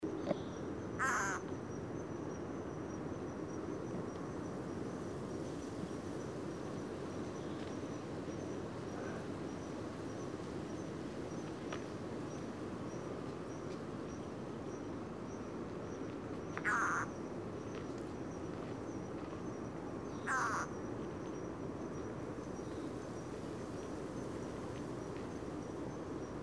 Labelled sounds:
Bearded Barbet (Lybius dubius)
- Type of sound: call
- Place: Forêt de Bängr-Weoogo, Ouagadougou, Burkina Faso
- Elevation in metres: 300
- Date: 2012-12-18 08:00
- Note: Bird in a low three, photographed by Marco Pavia